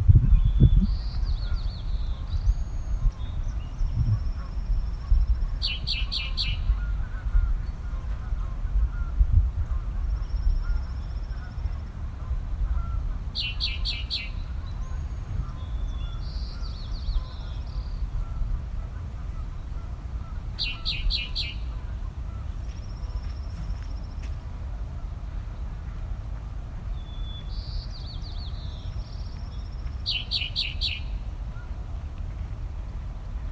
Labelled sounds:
Spotted Towhee (Pipilo maculatus)
- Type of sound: song